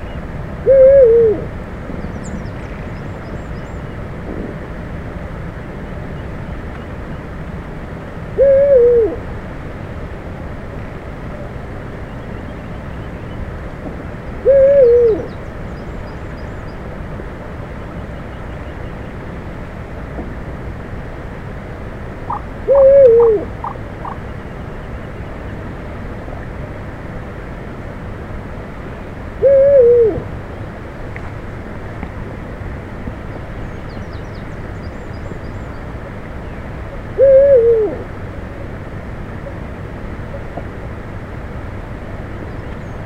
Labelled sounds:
Eurasian Eagle-Owl (Bubo bubo)